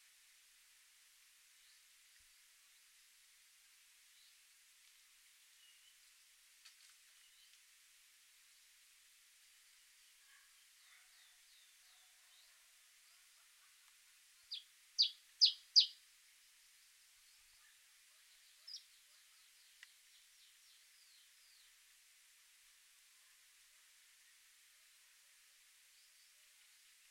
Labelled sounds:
Canary Islands Chiffchaff (Phylloscopus canariensis)
- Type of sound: song